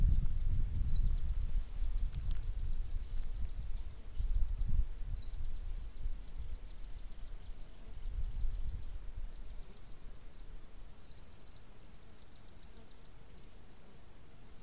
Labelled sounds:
Tiny Sunbird (Cinnyris minullus)
- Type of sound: call, song
- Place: Lompole, Bandundu, Mai-Ndombe, Congo (Democratic Republic)
- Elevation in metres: 360
- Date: 2022-12-16